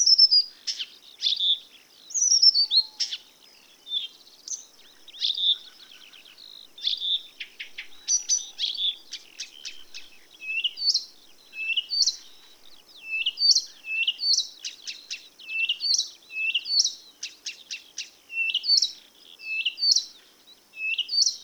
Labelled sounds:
Blyth's Reed Warbler (Acrocephalus dumetorum)